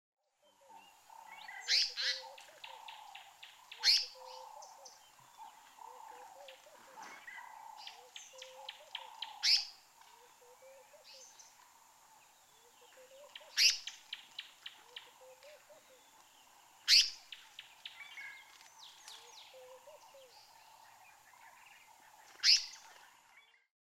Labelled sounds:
African Paradise Flycatcher (Terpsiphone viridis)
- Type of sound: call
- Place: Omaruru area west, Namibia
- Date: 2016-11-11 7:00